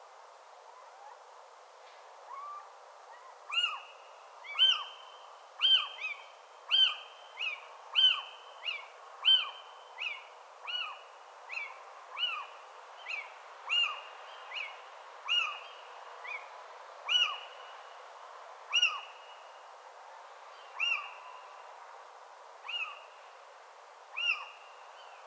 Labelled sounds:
Little Owl (Athene noctua)
- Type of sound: call
- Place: Uden, Uden, North Brabant, Netherlands
- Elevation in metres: 10
- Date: 2014-01-08 22:37
- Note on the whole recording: 2 males and a female calling